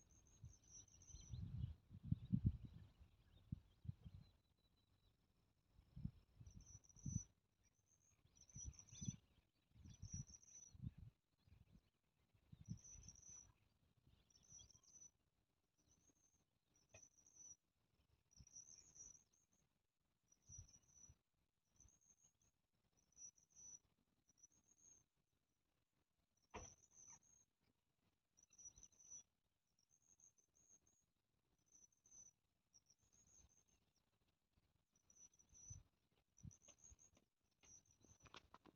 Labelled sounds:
West Himalayan Bush Warbler (Locustella kashmirensis)
- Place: Chadi Taal (near F-1), Lucknow Division, Uttar Pradesh, India
- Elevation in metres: 160
- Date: 2022-12-24 09:40